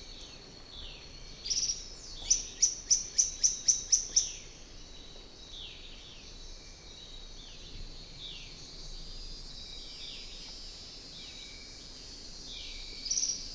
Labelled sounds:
Ochre-breasted Foliage-gleaner (Anabacerthia lichtensteini)